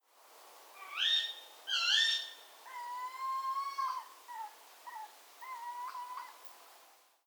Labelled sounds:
Tawny Owl (Strix aluco)
- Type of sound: call, song
- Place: Underhill Farm, Peak National Park, Staffordshire, England, United Kingdom
- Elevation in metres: 340
- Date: 2018-08-30 02:30